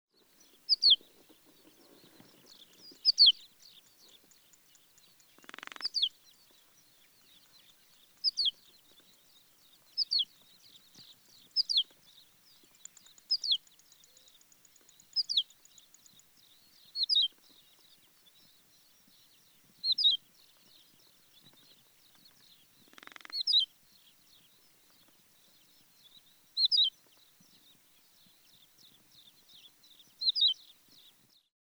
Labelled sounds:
Rufous-naped Lark (Mirafra africana)
- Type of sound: song
- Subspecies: nyikae
- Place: Plains around Chelinda, Nyika NP, Malawi
- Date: 2017-12-11 07:00
- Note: Song and wing flapping while jumping about 20cm high